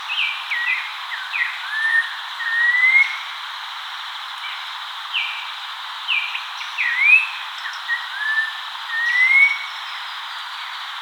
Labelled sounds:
Tanzanian Illadopsis (Illadopsis distans)